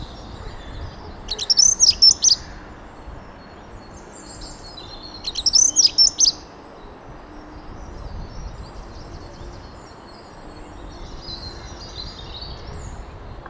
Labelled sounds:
Dunnock (Prunella modularis)
- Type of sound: song
- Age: adult
- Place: Rheinisch-Bergischer Kreis, Diepentalsperre, Germany
- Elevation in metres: 110
- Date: 2024-02-10 09:47